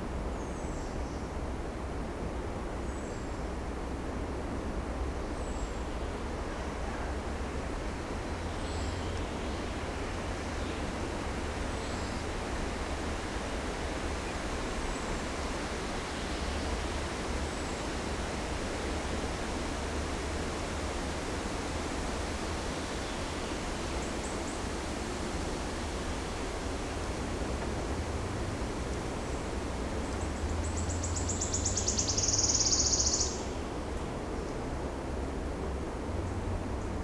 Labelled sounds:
Wood Warbler (Phylloscopus sibilatrix)
- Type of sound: song